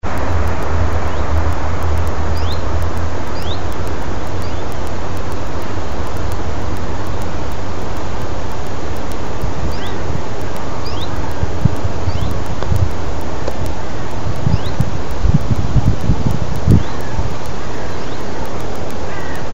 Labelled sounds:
Common Chiffchaff (Phylloscopus collybita)
- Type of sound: call
- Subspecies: collybita
- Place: Kurtekotten, Leverkusen, Germany
- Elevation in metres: 60
- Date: 2011-05-01